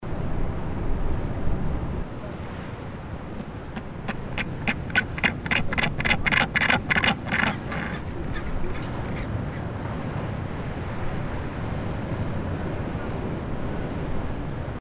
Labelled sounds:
Southern Rockhopper Penguin (Eudyptes chrysocome)
- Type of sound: call
- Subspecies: chrysocome
- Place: Isla Pinguino, Puerto Deseado, Santa Cruz, Argentina
- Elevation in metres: 30
- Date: 2010-12-05 10:00
- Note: Nesting